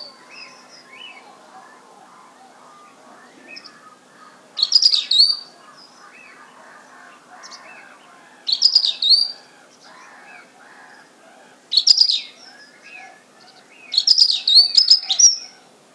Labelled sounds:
Dunnock (Prunella modularis)